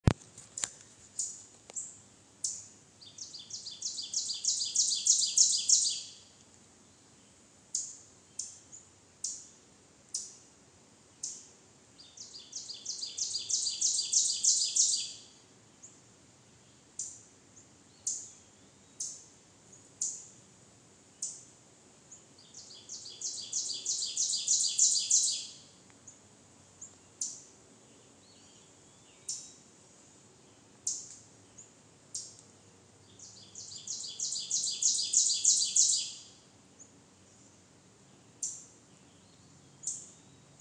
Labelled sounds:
Ovenbird (Seiurus aurocapilla)
- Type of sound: alarm call, call, song
- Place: Millbury, Worcester, Massachusetts, United States
- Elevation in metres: 180
- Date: 2013-06-09 17:00
- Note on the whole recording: Bird heard walking the trail late afternoon. Loud alarm call coming so didn't like I was there but stayed on the main trail so was no threat to its nest. I listened and recorded it's alarm call for a while and then guessed Ovenbird so played its song and out it came and sang